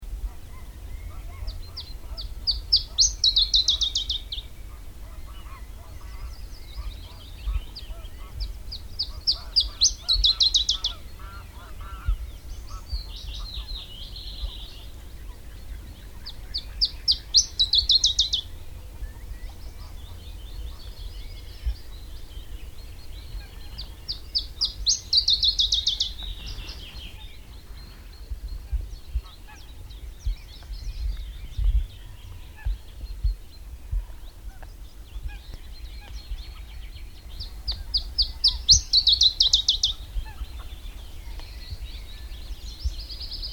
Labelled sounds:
Iberian Chiffchaff (Phylloscopus ibericus)
- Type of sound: song
- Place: De Zilk, Amsterdamse Waterleidingduinen, Netherlands
- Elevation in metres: 0
- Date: 2010-04-19 20:30
- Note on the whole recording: Vagrant singing along small stream